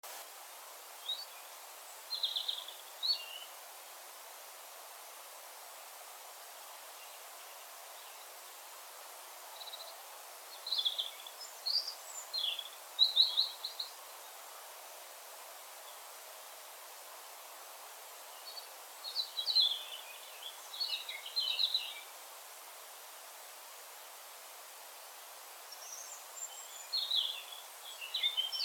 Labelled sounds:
European Robin (Erithacus rubecula)
- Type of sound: song
- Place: Augsburg, Siebentischwald, east of past Behringer Hof, Germany
- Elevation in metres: 500
- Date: 2017-06-08 10:30